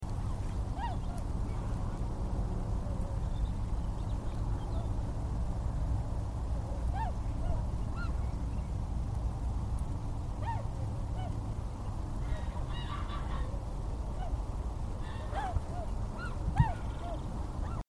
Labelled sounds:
Tundra Swan (Cygnus columbianus)
- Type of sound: flight call
- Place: King's Lynn and West Norfolk District (near Eau Brink), Norfolk, England, United Kingdom
- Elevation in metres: 0
- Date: 2009-12-29 12:00